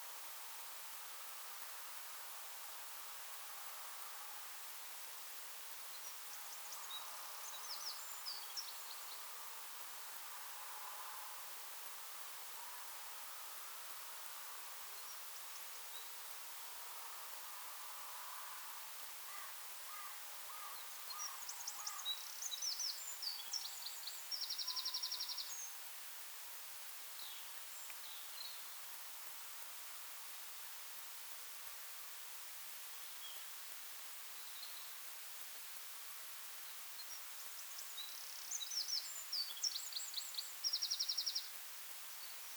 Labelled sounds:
Eurasian Wren (Troglodytes troglodytes)
- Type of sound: song